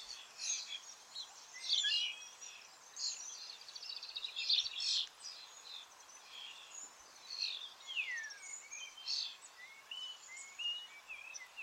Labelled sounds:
Spotless Starling (Sturnus unicolor)